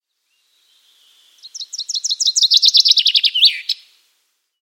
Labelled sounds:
Common Chaffinch (Fringilla coelebs)
- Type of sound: song
- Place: Kolari, Tunturi Lapland, Lapland, Finland
- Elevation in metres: 180
- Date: 2017-06-19 05:00
- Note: With a funny "Great-spotted woodpecker-ending"